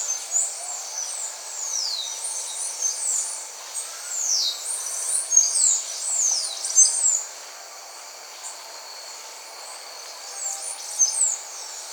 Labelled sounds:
Bananaquit (Coereba flaveola)
- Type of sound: song